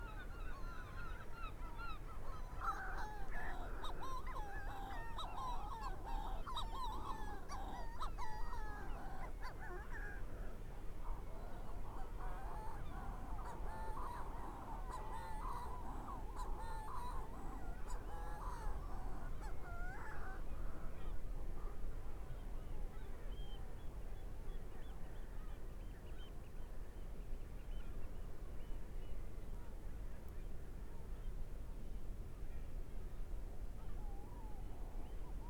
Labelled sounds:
Manx Shearwater (Puffinus puffinus)
- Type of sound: call, song, wing beats
- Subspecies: puffinus
- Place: Skokholm Island, Pembrokeshire, Wales, United Kingdom
- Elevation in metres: 30
- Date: 2016-05-21 23:56